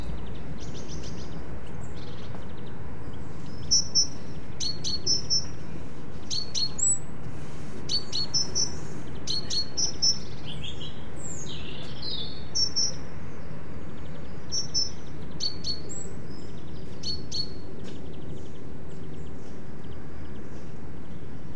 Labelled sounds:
Great Tit (Parus major)
- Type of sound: call, imitation
- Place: Ireland (near Cobh), Cork, County Cork, Ireland
- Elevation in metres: 30
- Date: 2021-02-24 09:00
- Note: Mimicry of Dunnock